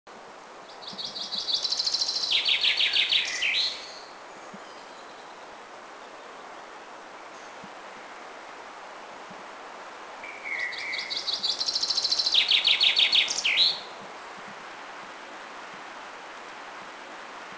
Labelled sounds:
Common Chaffinch (Fringilla coelebs)
- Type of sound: song
- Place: Viersel, Antwerp, Flanders, Belgium
- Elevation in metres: 10
- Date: 2010-05-15 08:00